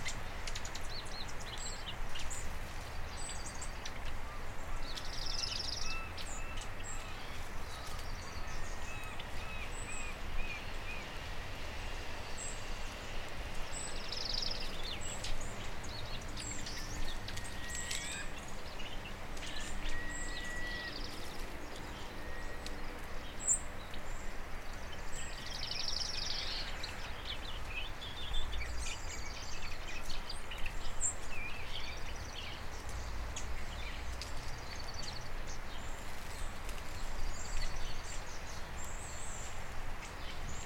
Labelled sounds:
Purple Finch (Haemorhous purpureus)